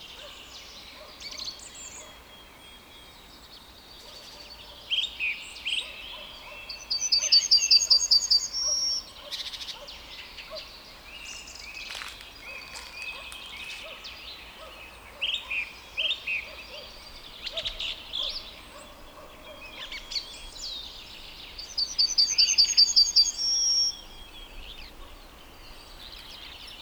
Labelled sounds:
Yellowhammer (Emberiza citrinella)
- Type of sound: song